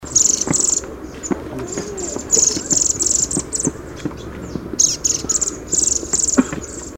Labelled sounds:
Grey Crested Tit (Lophophanes dichrous)
- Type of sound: alarm call
- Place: India Green Valley, Chamoli, Uttarakhand, India
- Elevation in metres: 3200
- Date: 2013-05-24 11:00